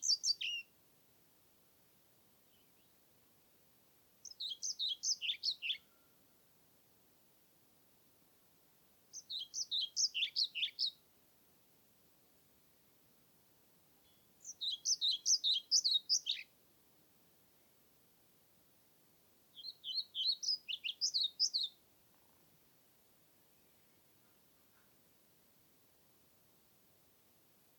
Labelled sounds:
European Pied Flycatcher (Ficedula hypoleuca)
- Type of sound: song